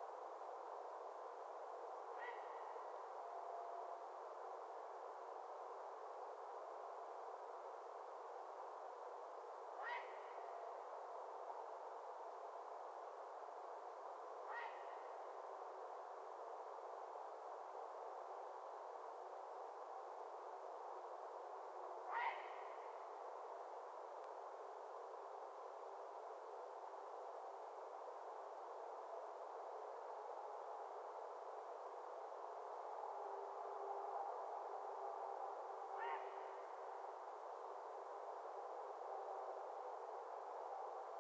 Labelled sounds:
Grey Heron (Ardea cinerea)
- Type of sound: flight call